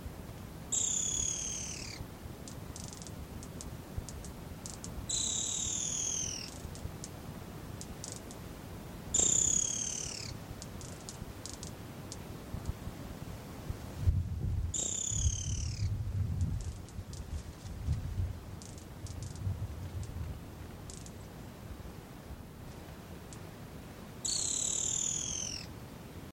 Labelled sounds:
Rufous-headed Pygmy Tyrant (Pseudotriccus ruficeps)